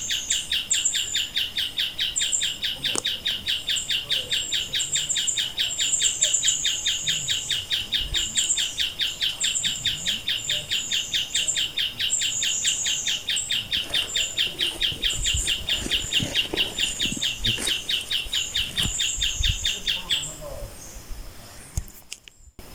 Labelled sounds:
Magdalena Tapaculo (Scytalopus rodriguezi)
- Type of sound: song